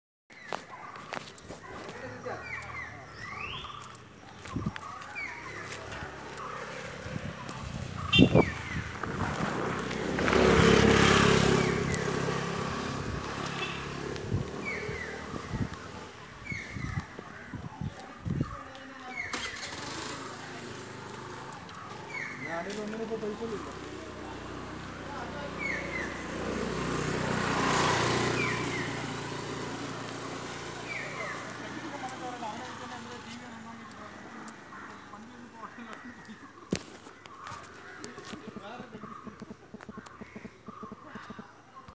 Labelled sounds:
Stork-billed Kingfisher (Pelargopsis capensis)
- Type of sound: call
- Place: Thiruvananthapuram, Thiruvananthapuram, Kerala, India
- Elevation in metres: 40
- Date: 2020-04-12 18:00